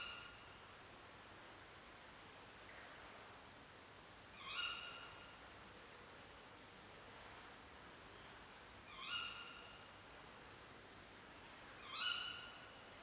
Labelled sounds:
Tawny Owl (Strix aluco)